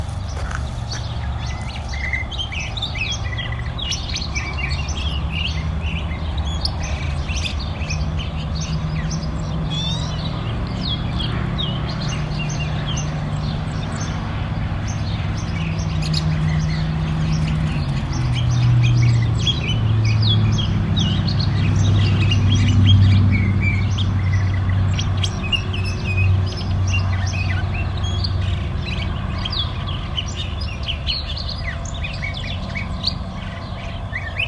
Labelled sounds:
Curve-billed Thrasher (Toxostoma curvirostre)
- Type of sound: song
- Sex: male
- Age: adult
- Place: FM 126, Merkel, Taylor County, Texas, United States
- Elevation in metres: 550
- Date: 2021-07-03 10:00
- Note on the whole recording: Amplified. Changed from Mp4 to mp3